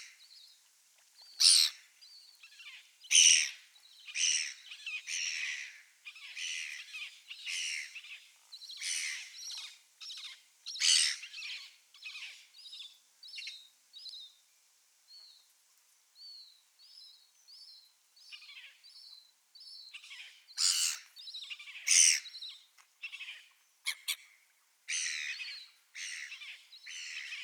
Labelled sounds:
Black-headed Gull (Chroicocephalus ridibundus)
- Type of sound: call